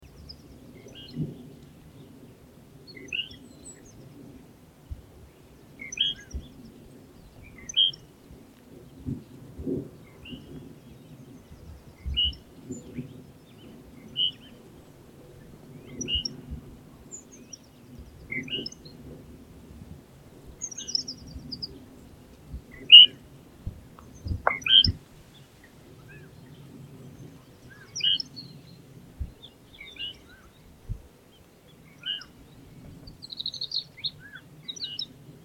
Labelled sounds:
Iberian Grey Shrike (Lanius meridionalis)
- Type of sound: subsong
- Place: Sierra de Béjar (near Navalmoral), Salamanca, Castilla y León, Spain
- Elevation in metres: 800
- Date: 2022-02-12 12:00